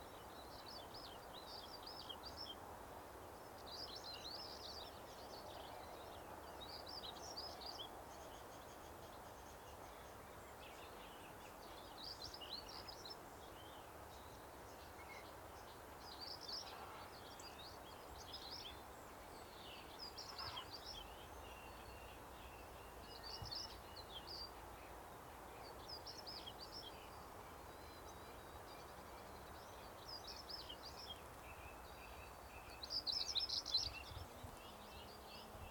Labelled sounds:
European Stonechat (Saxicola rubicola)
- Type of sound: song